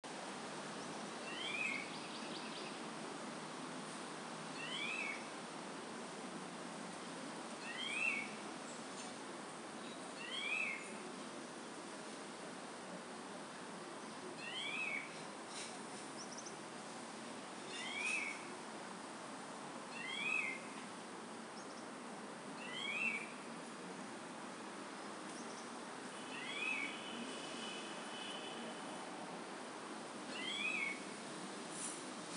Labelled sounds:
Spectacled Thrush (Turdus nudigenis)
- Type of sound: call
- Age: adult
- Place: Res. Ducal, bou. Raúl Leoni, urb. Caurimare, mun. Baruta, Ccs, Miranda, Venezuela
- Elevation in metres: 900
- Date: 2019-11-24 18:08